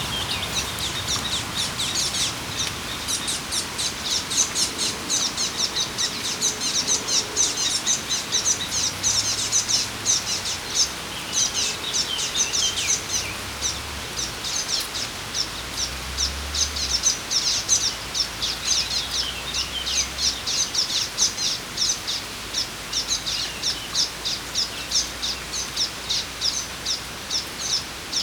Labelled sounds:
Common Waxbill (Estrilda astrild)
- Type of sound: call, song
- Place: Santiago (near Tavira), Tavira, Faro, Portugal
- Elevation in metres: 10
- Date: 2019-07-05 11:13